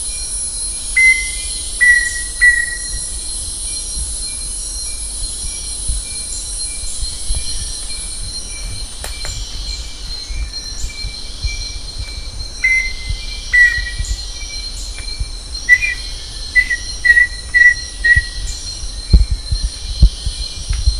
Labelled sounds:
Black-faced Antthrush (Formicarius analis)
- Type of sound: song